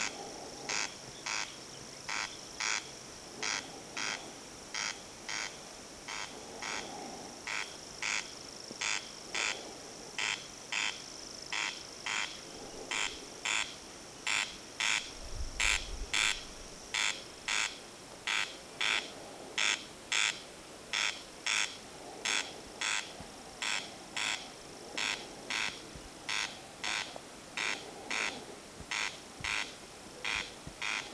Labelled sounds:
Corn Crake (Crex crex)
- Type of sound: song